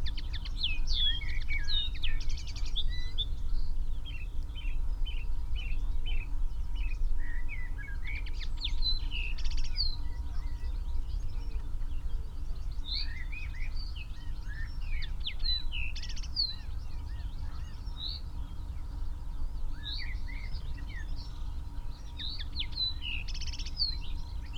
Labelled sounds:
Song Thrush (Turdus philomelos)
- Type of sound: song